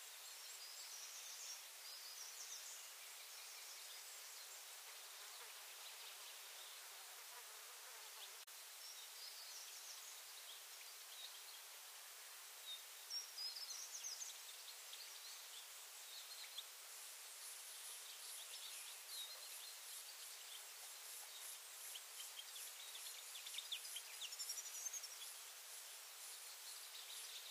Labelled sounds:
European Goldfinch (Carduelis carduelis)